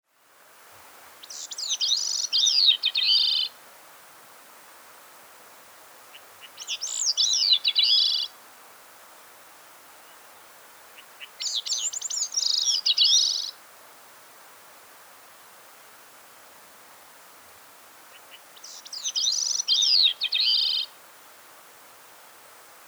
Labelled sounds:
Bicknell's Thrush (Catharus bicknelli)
- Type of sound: song
- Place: Parc national de la Gaspésie (secteur du Mont Logan), La Haute-Gaspésie, Québec, Canada
- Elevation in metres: 1000
- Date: 2018-06-24 14:56
- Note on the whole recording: Habitat: stunted coniferous forest, rocky cliffs